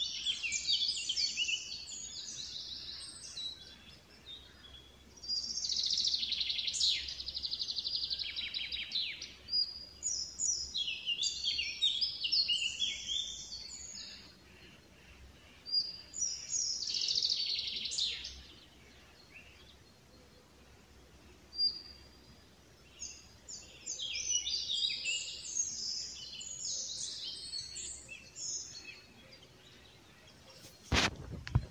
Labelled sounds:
Collared Flycatcher (Ficedula albicollis)
- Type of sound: song